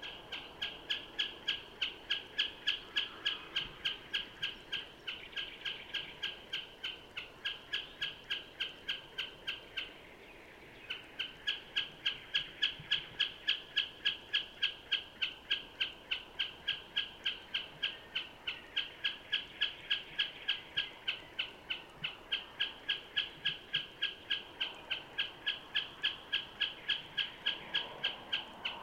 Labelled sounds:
Common Snipe (Gallinago gallinago)
- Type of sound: call